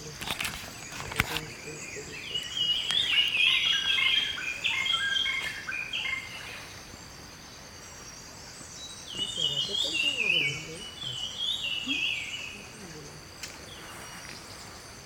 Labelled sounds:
Brown-cheeked Fulvetta (Alcippe poioicephala)
- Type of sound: song